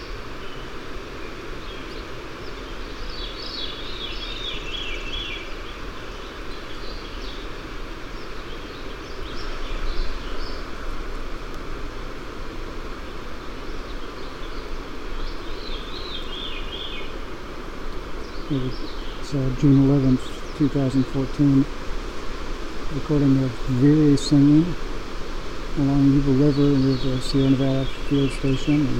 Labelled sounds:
Veery (Catharus fuscescens)